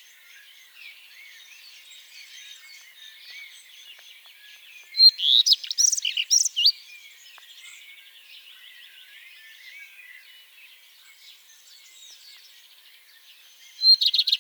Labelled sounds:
Common Redstart (Phoenicurus phoenicurus)
- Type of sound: song